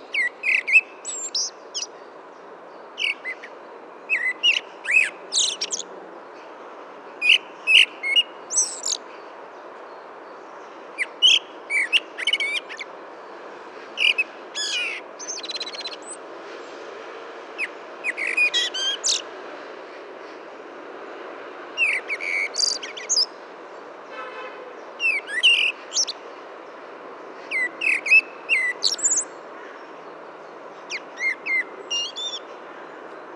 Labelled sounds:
Common Blackbird (Turdus merula)
- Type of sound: song